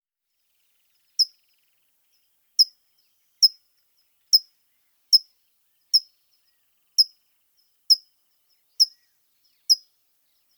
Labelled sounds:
California Towhee (Melozone crissalis)
- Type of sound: call
- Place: Nate Harrison Grade, Palomar Mnt, San Diego County, California, United States
- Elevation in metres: 750
- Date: 2023-06-16 05:22